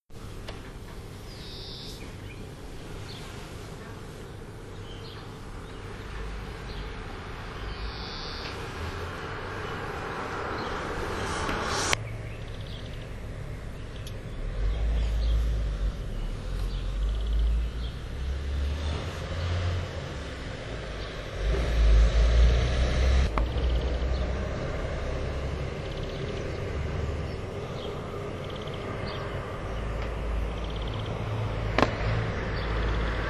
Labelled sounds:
European Greenfinch (Chloris chloris)
- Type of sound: call, song
- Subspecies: chlorotica
- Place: Herzliya Pituach, Israel
- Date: 2011-04-21 10:30